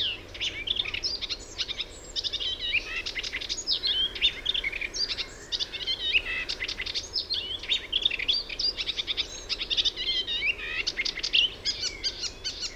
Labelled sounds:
Icterine Warbler (Hippolais icterina)
- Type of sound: song